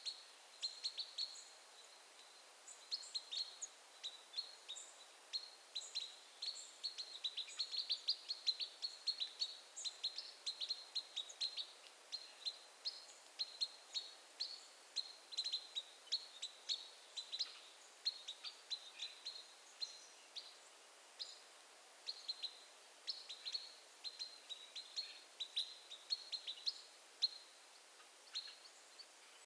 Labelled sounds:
Pygmy Nuthatch (Sitta pygmaea)
- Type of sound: call